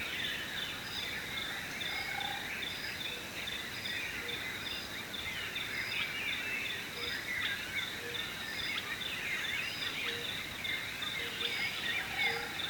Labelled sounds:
African Broadbill (Smithornis capensis)